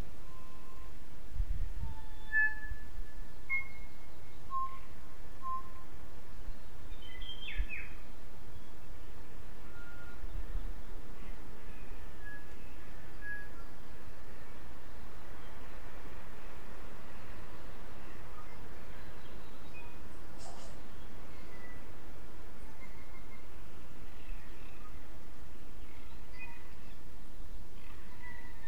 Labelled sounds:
North Island Kokako (Callaeas wilsoni)
- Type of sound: song